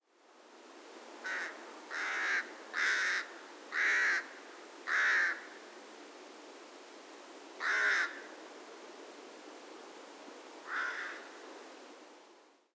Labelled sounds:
Rook (Corvus frugilegus)
- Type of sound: flight call
- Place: Gmina Limanowa (near Limanowa), limanowski, małopolskie, Poland
- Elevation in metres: 480
- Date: 2019-08-06 04:36
- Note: Mountain area, high pass filter 300 Hz 12 dB, ZOOM H1